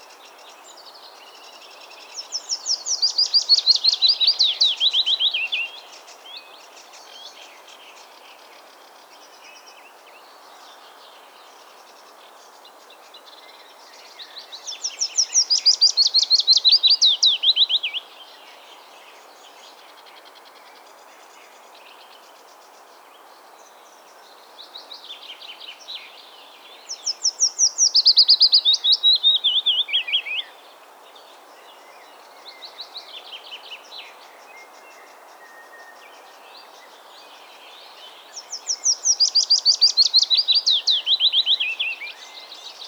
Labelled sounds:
Willow Warbler (Phylloscopus trochilus)
- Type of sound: song